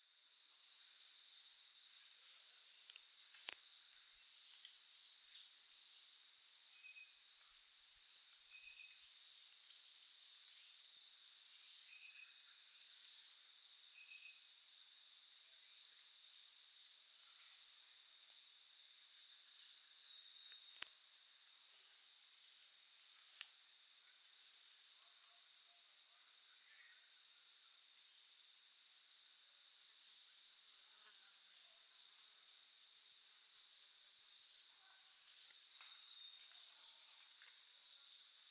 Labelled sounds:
Spotted Greenbul (Ixonotus guttatus)
- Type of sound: call
- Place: Forêt d'Ebogo, Nyong-et-So, Cameroon
- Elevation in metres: 650
- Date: 2015-10-18 12:30
- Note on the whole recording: Several birds calling while feeding in lower canopy. Same birds as in XC285586